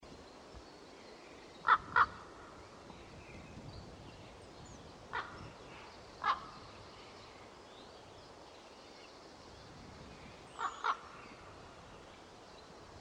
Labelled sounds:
Northern Raven (Corvus corax)
- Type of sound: flight call
- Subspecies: canariensis
- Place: Isla de la Gomera (near Alajeró), Santa Cruz de Tenerife, Canarias, Spain
- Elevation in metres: 800
- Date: 2019-02-26 12:30
- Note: A pair in flight